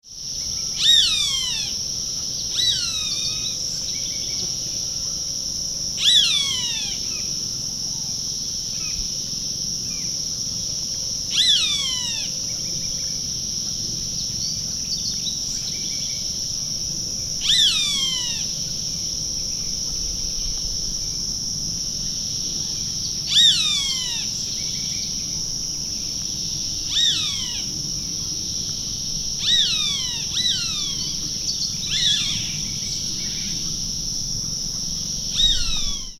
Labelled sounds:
Roadside Hawk (Rupornis magnirostris)
- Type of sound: call
- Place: Parque Eco-Arqueológico Los Naranjos, Santa Cruz de Yojoa, Cortés, Honduras
- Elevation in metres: 650
- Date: 2016-08-23 07:35